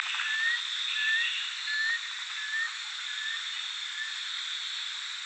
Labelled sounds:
Uniform Crake (Amaurolimnas concolor)
- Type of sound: song
- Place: Roura, Beauséjour, French Guiana
- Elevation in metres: 0
- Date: 2018-04-18 20:30
- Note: One spontaneous song in my garden (fragmented forest, gardens, regrowth) from a bird heard the day before